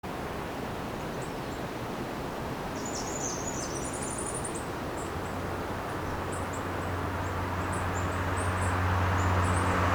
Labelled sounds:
Ruddy Treerunner (Margarornis rubiginosus)
- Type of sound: song
- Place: Poás Volcano National Park, Poás, Alajuela, Costa Rica
- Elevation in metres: 2500
- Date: 2017-01-25 08:00